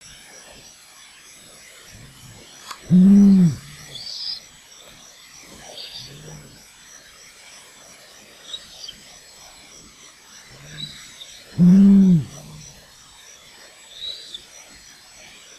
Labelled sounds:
Brown Fish Owl (Ketupa zeylonensis)
- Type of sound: call
- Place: Karjikar Mohalla, Ratnagiri, Maharashtra, India
- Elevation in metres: 0
- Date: 2017-03-24 02:00
- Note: Owl coming on Nest and calling